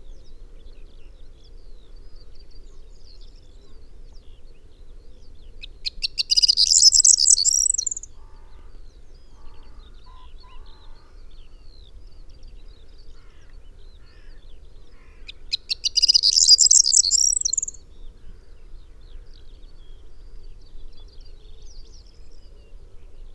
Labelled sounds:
Corn Bunting (Emberiza calandra)
- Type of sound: song